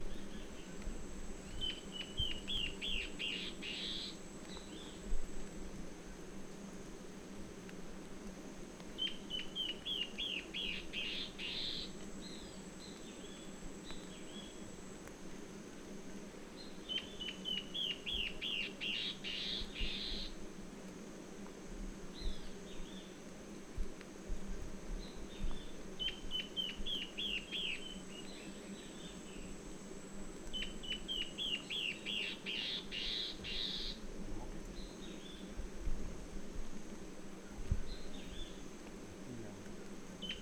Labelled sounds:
Peruvian Warbling Antbird (Hypocnemis peruviana)
- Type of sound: song
- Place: Brazil
- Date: 2009-04-14
- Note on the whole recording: track T2092